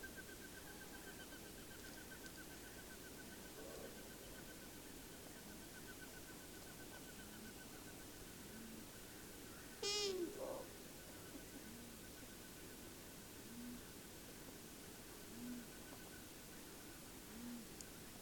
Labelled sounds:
Long-eared Owl (Asio otus)